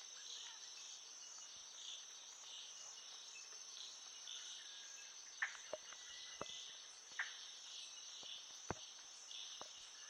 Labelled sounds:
Western Nicator (Nicator chloris)
- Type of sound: call